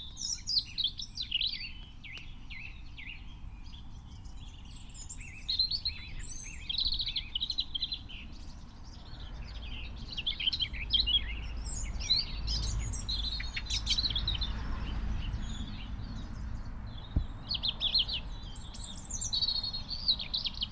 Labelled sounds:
European Robin (Erithacus rubecula)
- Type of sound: song